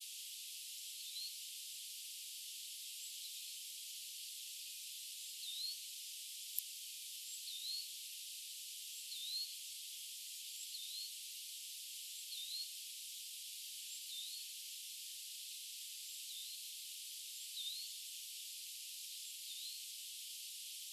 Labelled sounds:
Coal Tit (Periparus ater)
- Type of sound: song
- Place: Siebentischwald, Augsburg, Bavarian Swabia, Bavaria, Germany
- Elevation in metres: 500
- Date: 2015-02-20 08:00